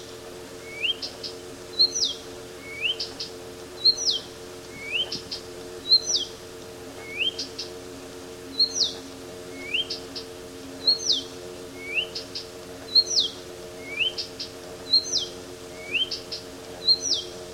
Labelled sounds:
Blyth's Reed Warbler (Acrocephalus dumetorum)
- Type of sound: song